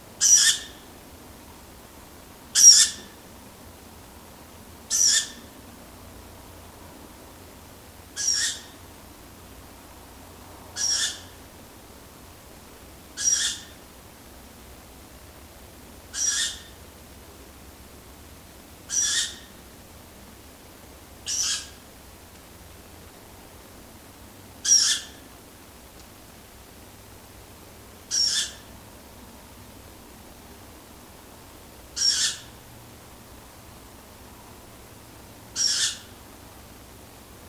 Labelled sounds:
Tawny Owl (Strix aluco)
- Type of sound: begging call